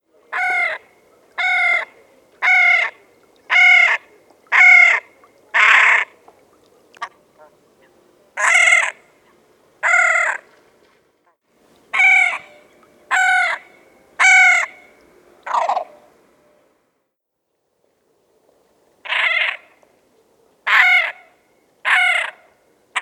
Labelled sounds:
Great Crested Grebe (Podiceps cristatus)
- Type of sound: call
- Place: Lido Campanello - Lido Ronchi, Verona, Veneto, Italy
- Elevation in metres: 70
- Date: 2012-02-20 08:00